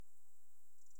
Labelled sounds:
Dark Bush-cricket (Pholidoptera griseoaptera)
- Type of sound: calling song
- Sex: male
- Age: adult
- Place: Vaals, Vijlen, Groenenweg, Netherlands
- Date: 2017-09-17 06:30